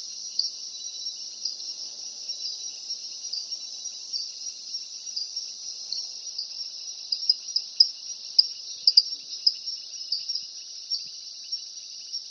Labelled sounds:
Scissor-tailed Nightjar (Hydropsalis torquata)
- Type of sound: song